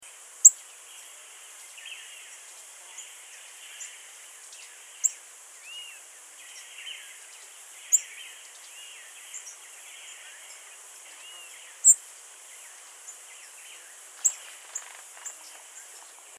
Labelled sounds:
Blue-winged Mountain Tanager (Anisognathus somptuosus)
- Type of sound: call
- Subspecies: flavinucha
- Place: Abra Maruncunca, Puno, Peru
- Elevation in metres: 2050
- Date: 2009-11-08 14:40